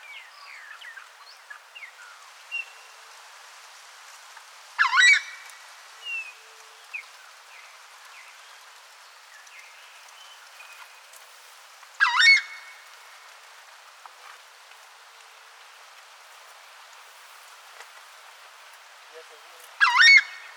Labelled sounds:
Southern Screamer (Chauna torquata)
- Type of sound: call